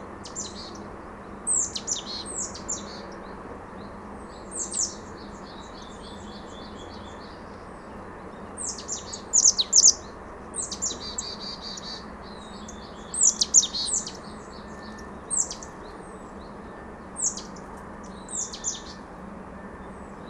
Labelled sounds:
Marsh Tit (Poecile palustris)
- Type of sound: call